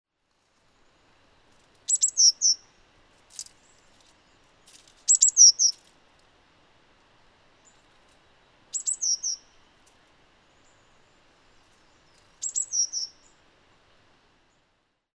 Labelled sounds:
Green-backed Tit (Parus monticolus)
- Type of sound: call
- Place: Pothibasa, Uttarakhand, India
- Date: 2019-04-19 15:58